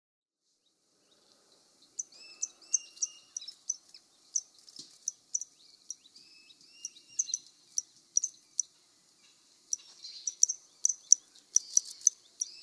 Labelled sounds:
Black-faced Waxbill (Brunhilda erythronotos)
- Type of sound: call
- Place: Roy's Rest Camp, Namibia
- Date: 2016-11-22 6:30